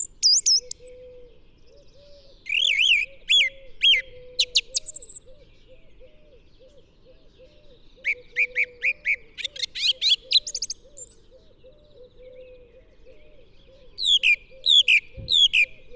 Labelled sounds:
Song Thrush (Turdus philomelos)
- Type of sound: song